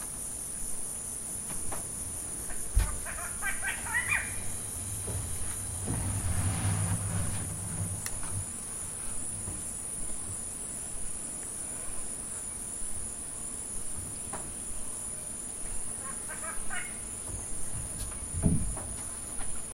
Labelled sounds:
Swamp Palm Bulbul (Thescelocichla leucopleura)
- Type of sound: song